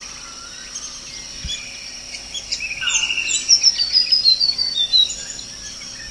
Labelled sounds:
Arafura Fantail (Rhipidura dryas)
- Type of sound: song
- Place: Yamdena, West Maluku Tenggara, Maluku, Indonesia
- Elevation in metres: 90
- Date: 2014-10-20 09:30